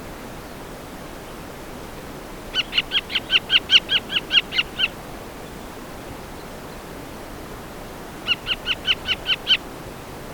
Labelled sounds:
Western Marsh Harrier (Circus aeruginosus)